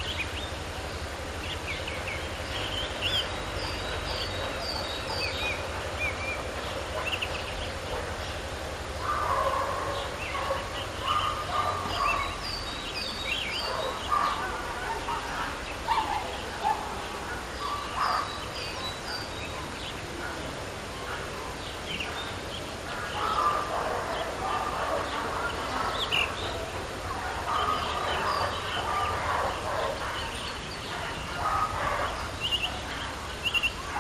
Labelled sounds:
Song Thrush (Turdus philomelos)
- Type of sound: song